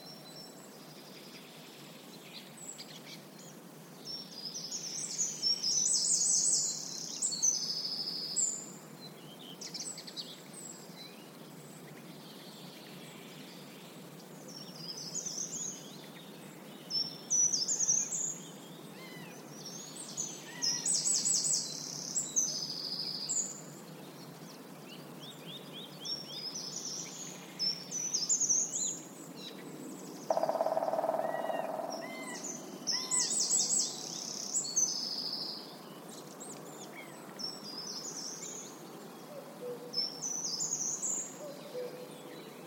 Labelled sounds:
Black Woodpecker (Dryocopus martius)